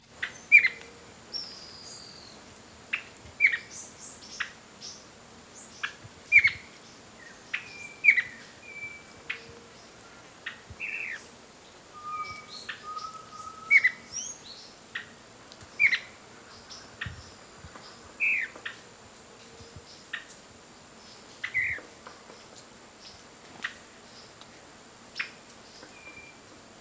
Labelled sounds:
Large-billed Antwren (Herpsilochmus longirostris)
- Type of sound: ID certainty 90%. (Archiv. tape 378 side A track 28 seq. A)